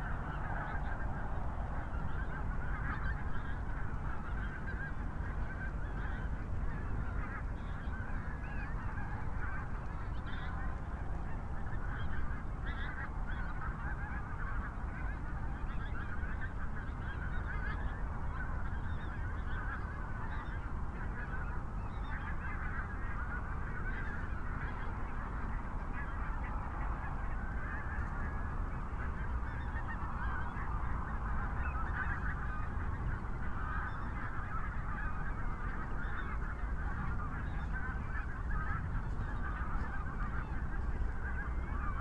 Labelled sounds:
Pink-footed Goose (Anser brachyrhynchus)